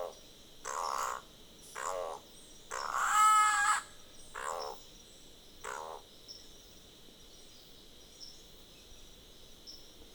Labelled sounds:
Spot-billed Toucanet (Selenidera maculirostris)
- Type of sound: song